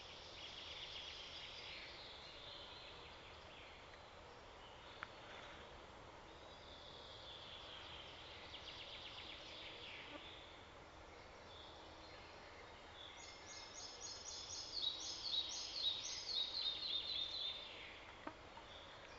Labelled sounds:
Red-breasted Flycatcher (Ficedula parva)
- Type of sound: song